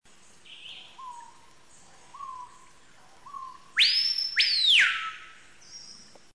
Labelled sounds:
Screaming Piha (Lipaugus vociferans)
- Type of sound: song
- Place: Estação Ecológica de Murici, Alagoas, Brazil
- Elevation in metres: 600
- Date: 2004-08-15